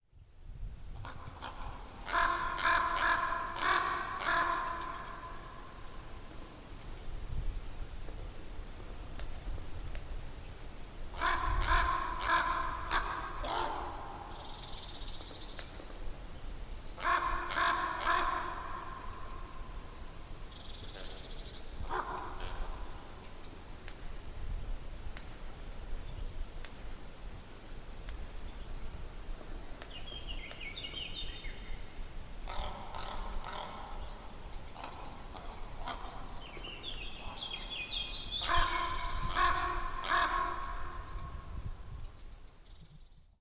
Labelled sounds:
Northern Raven (Corvus corax)
- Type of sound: call
- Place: Fara San Martino, Provincia di Chieti, Abruzzo, Italy
- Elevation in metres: 440
- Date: 2022-08-16 06:00
- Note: A pair calling from the walls of the Gorges of Fara